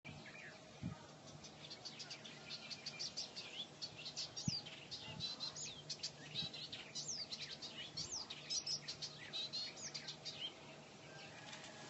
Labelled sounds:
Western Olivaceous Warbler (Iduna opaca)
- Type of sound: song
- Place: Ouled Aassem, CHERDOUD Farm, Morocco
- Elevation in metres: 20
- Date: 2018-06-15 11:00